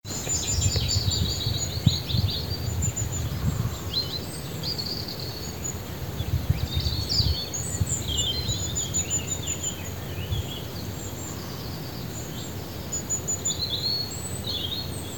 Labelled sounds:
Great Spotted Woodpecker (Dendrocopos major)
- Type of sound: drumming
- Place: Picnik Soto (near Soto del Real), Madrid, Comunidad de Madrid, Spain
- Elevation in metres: 900
- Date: 2021-03-29 12:26
- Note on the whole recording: Grabado en bosque mixto